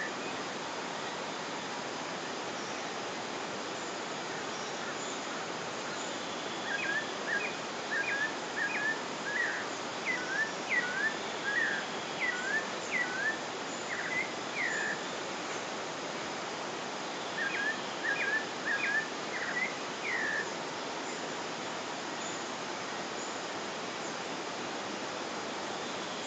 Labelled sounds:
White-necked Thrush (Turdus albicollis)
- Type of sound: song